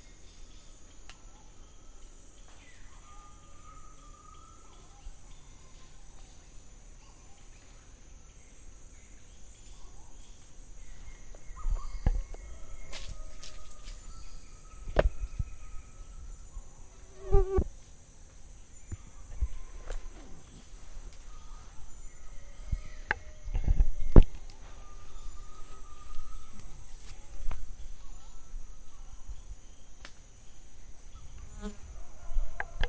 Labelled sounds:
Purple-throated Fruitcrow (Querula purpurata)